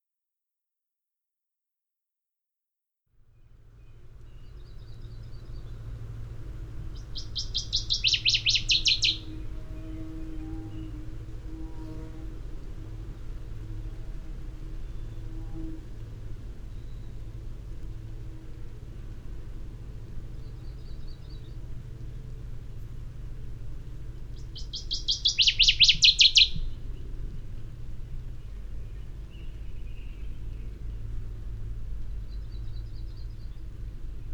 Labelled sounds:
Northern Waterthrush (Parkesia noveboracensis)
- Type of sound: song
- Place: Giscome (near Prince George), Fraser-Fort George, British Columbia, Canada
- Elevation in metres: 600
- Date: 2017-05-21 12:30
- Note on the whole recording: Recorded at the edge of a farm field with a small, swampy creek adjacent. Bird was in the willows